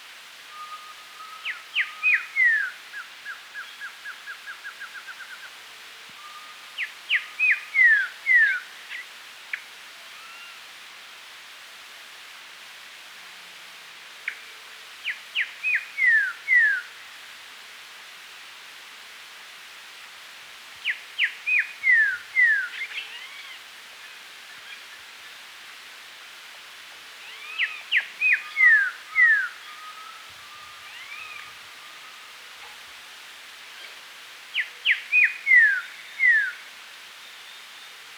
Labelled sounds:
Blue-grey Saltator (Saltator coerulescens)